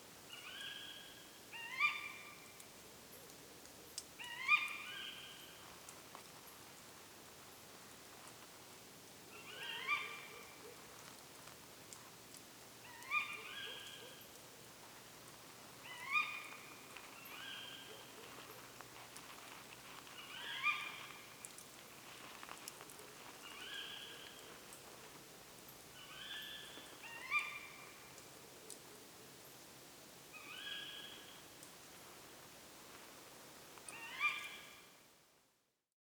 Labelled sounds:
Tawny Owl (Strix aluco)
- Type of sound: call